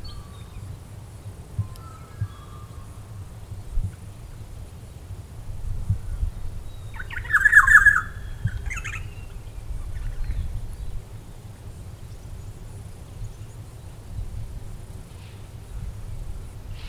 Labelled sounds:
Olive-backed Oriole (Oriolus sagittatus)
- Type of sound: call